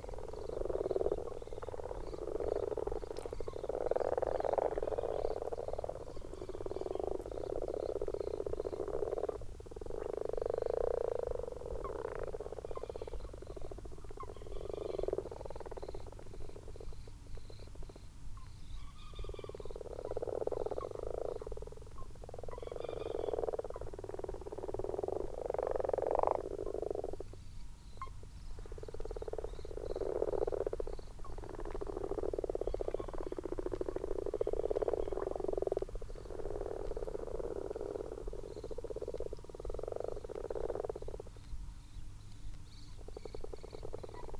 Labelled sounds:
Common Frog (Rana temporaria)
- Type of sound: advertisement call